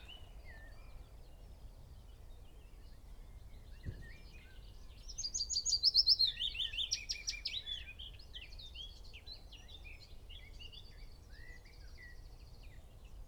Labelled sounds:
Willow Warbler (Phylloscopus trochilus)
- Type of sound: song